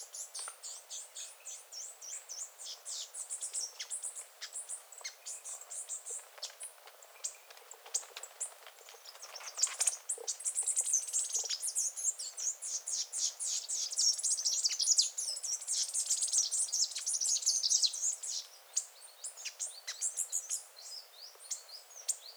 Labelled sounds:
Citrine Warbler (Myiothlypis luteoviridis)
- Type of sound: song